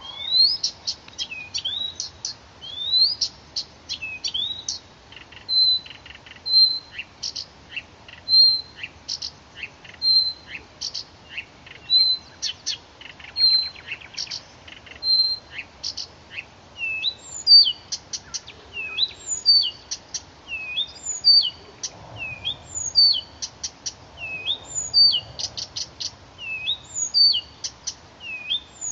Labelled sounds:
Blyth's Reed Warbler (Acrocephalus dumetorum)
- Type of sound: song